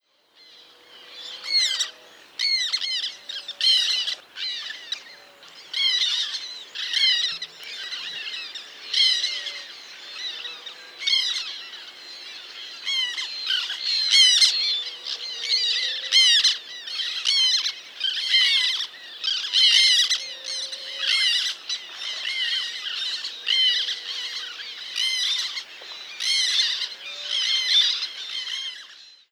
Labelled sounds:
Black Tern (Chlidonias niger)
- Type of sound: call, flight call
- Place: Aardlapalu, Kastre Rural Municipality, Tartu maakond, Estonia
- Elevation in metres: 30
- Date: 2021-07-11 06:00
- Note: Kreaa-kik, kreea calls. HPF